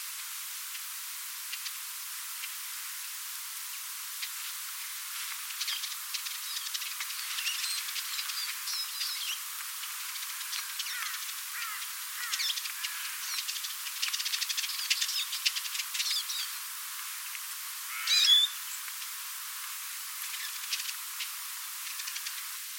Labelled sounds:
Eurasian Siskin (Spinus spinus)
- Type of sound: call
- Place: Momas, Pyrénées-Atlantiques, Aquitaine, France
- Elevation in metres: 150
- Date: 2015-02-04 11:30